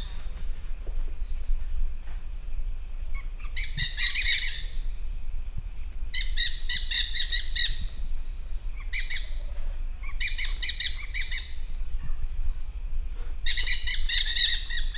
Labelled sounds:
Dusky-headed Parakeet (Aratinga weddellii)